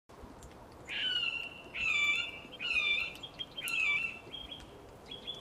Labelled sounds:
Middle Spotted Woodpecker (Dendrocoptes medius)
- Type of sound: song
- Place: Brandenburg (near Königs Wusterhausen), Brandenburg, Germany
- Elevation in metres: 60
- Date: 2017-02-18 07:56